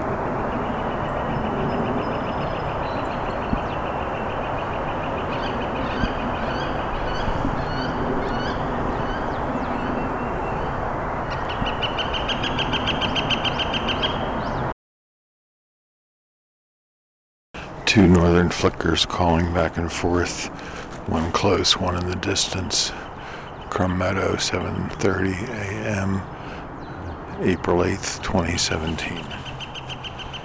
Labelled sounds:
Northern Flicker (Colaptes auratus)
- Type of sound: song